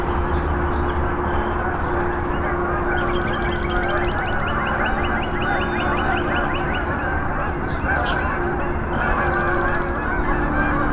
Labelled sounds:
Canada Goose (Branta canadensis)
- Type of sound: flight call
- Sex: female, male
- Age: adult
- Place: Yard, Croton, New York, United States
- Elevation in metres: 20
- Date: 2021-03-21 06:30
- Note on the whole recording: Flyover by large flock. I often hear geese commuting through here on late winter and spring mornings